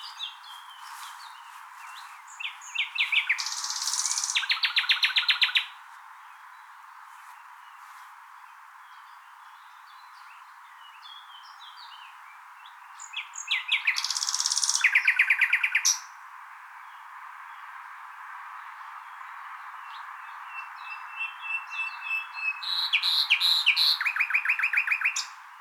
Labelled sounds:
Common Nightingale (Luscinia megarhynchos)
- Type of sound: song